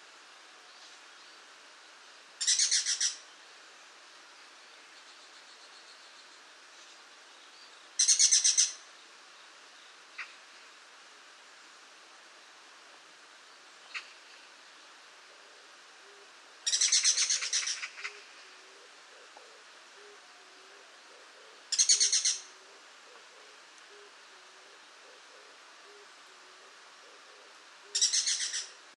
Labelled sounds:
Chestnut-winged Cuckoo (Clamator coromandus)